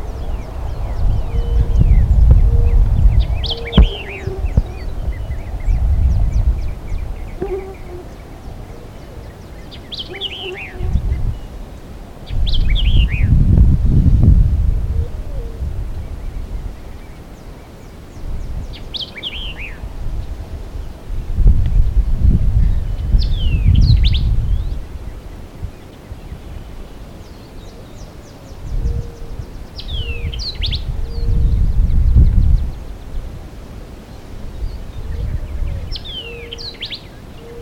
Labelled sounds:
White-eyed Vireo (Vireo griseus)
- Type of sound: song